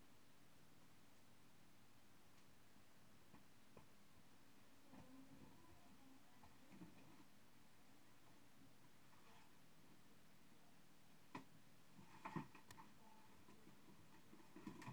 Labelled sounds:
Prenj Meadow Bush-cricket (Metrioptera prenjica)
- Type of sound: calling song